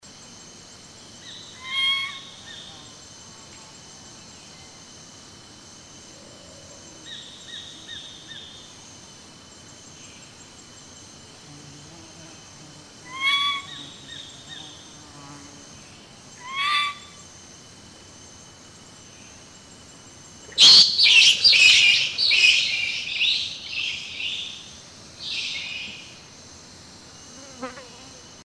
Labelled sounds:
Yellow-bibbed Lory (Lorius chlorocercus)
- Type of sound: call
- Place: Mt Austen, Guadalcanal, Solomon Islands
- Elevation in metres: 360
- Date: 2006-12-12 08:10
- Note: Tape ref. A 310-315